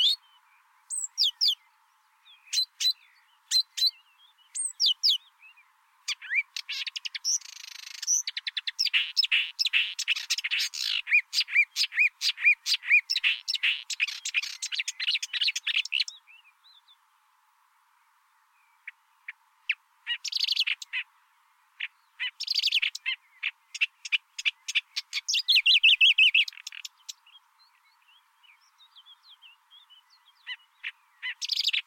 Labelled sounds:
Marsh Warbler (Acrocephalus palustris)
- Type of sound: song